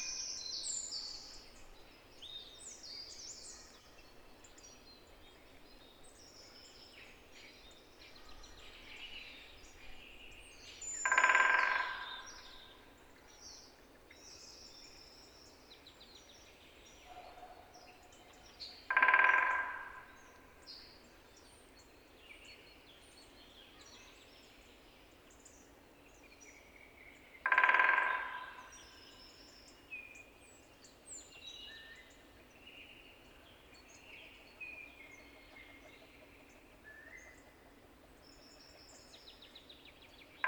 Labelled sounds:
Great Spotted Woodpecker (Dendrocopos major)
- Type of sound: drumming